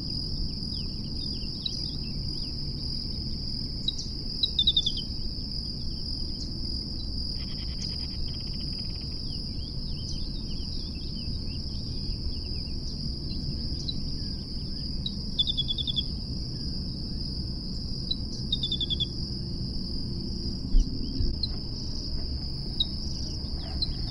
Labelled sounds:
Grey-breasted Crake (Laterallus exilis)
- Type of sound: call